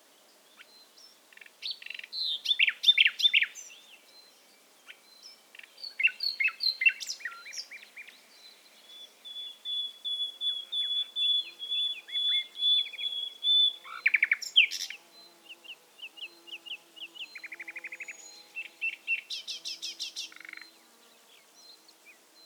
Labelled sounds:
Common Nightingale (Luscinia megarhynchos)
- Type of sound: song